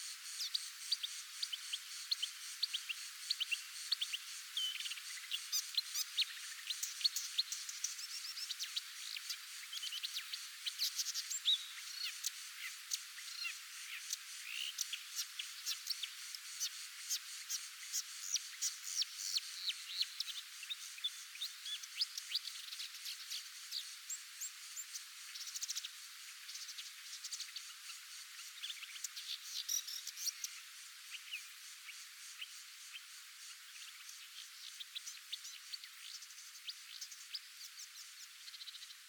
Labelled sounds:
Marsh Warbler (Acrocephalus palustris)
- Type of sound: song